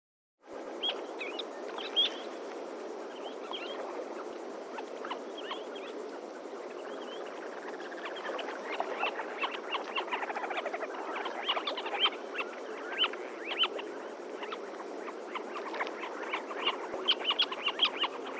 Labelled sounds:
Semipalmated Plover (Charadrius semipalmatus)
- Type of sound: call
- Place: Biolab Road, Canaveral National Seashore, Brevard County, Florida, United States
- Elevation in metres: 0
- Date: 2013-05-26 09:16
- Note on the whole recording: Calls from a flock of around 100 on shoreline. Semipalmated Sandpipers, Least Sandpipers, and Ruddy Turnstones also present in flock